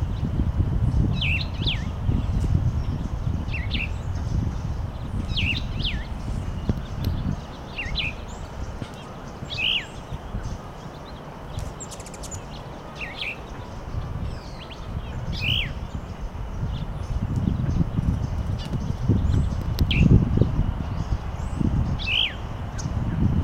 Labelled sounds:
Cassin's Vireo (Vireo cassinii)
- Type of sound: song